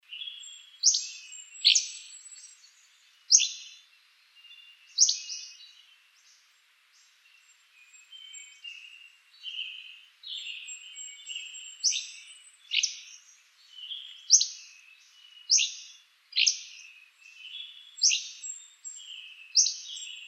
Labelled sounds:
Hammond's Flycatcher (Empidonax hammondii)
- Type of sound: dawn song
- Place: Yard Creek Provincial Park, W of Revelstoke, British Columbia, Canada
- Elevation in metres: 400
- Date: 2014-06-29 04:22
- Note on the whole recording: Individual No 2, 2nd recording of it